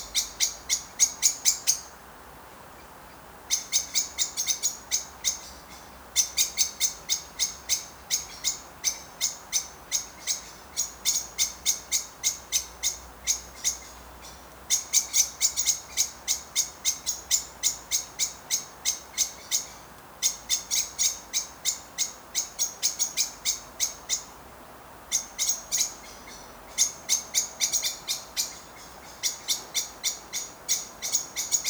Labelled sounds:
Common Blackbird (Turdus merula)
- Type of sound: call